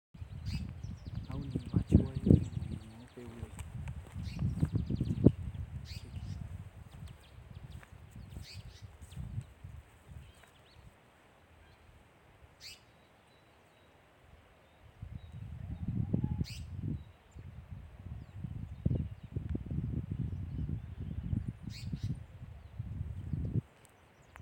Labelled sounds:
African Paradise Flycatcher (Terpsiphone viridis)
- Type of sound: call
- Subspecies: suahelica
- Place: Oldoinyo Sambu, Arusha, Tanzania
- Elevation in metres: 1400
- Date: 2020-02-08 08:39